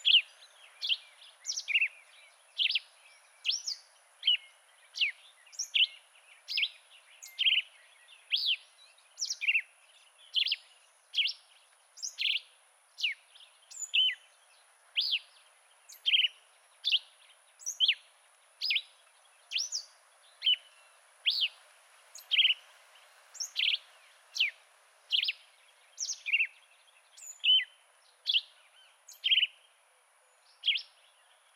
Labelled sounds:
Yellow-green Vireo (Vireo flavoviridis)
- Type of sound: song